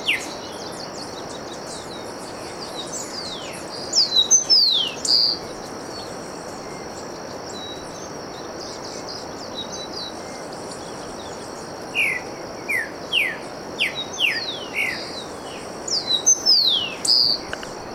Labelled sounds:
Rufous-collared Sparrow (Zonotrichia capensis)
- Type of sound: song